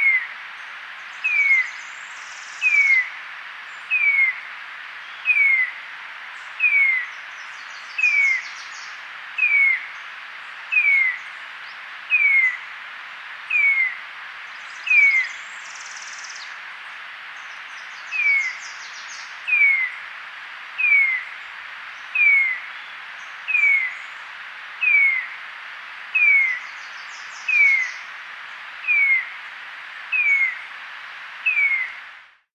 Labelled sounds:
Slaty-capped Shrike-Vireo (Vireolanius leucotis)
- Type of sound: song